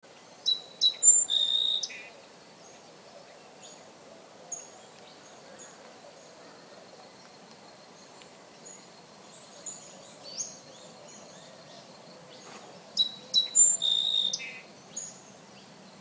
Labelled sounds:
Song Sparrow (Melospiza melodia)
- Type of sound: song
- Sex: male
- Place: Cibola, La Paz, Arizona, United States
- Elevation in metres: 70
- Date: 2013-05-27 7:52